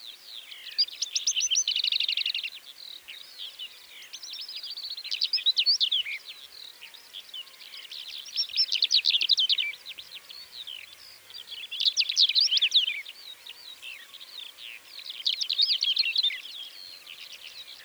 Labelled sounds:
Greater Short-toed Lark (Calandrella brachydactyla)
- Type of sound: song